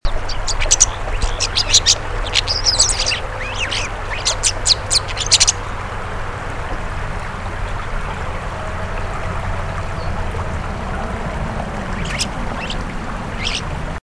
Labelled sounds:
Rosy Starling (Pastor roseus)
- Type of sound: call
- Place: Dzhabagly village, southern Kazakhstan province, Kazakhstan
- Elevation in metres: 1100
- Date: 2008-06-03 18:01